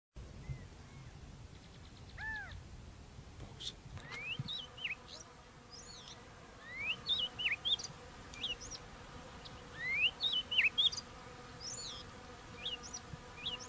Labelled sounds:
Chiguanco Thrush (Turdus chiguanco)
- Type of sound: song
- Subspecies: anthracinus
- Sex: female, male
- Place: San Pedro de Atacama, El Loa, Región de Antofagasta, Chile
- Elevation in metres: 2400
- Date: 1999-11-16 07:30
- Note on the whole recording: Songs of one thrush perched in Prosopis trees. The song is unusually rich for the species, including some mimicry